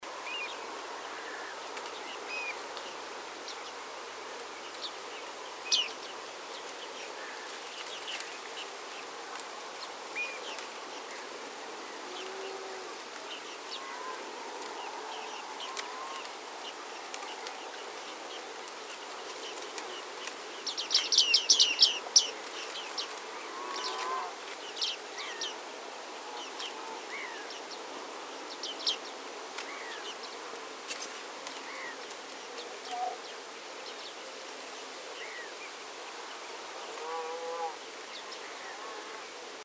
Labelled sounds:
Bearded Reedling (Panurus biarmicus)
- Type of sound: call
- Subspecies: biarmicus
- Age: adult, juvenile
- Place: East Bank, Cley NNT Reserve, North Norfolk District, Norfolk, England, United Kingdom
- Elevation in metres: 0
- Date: 2021-06-08 07:19
- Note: family party...7 individuals